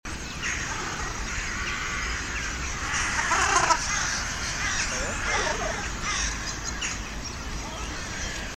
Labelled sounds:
Ruddy Shelduck (Tadorna ferruginea)
- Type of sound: flight call
- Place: Karlsruhe, Karlsruhe, Baden-Württemberg, Germany
- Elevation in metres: 120
- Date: 2008-03-28 18:05
- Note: 3 semi-wild birds flying by against background noise from roosting rooks and jackdaws in the city park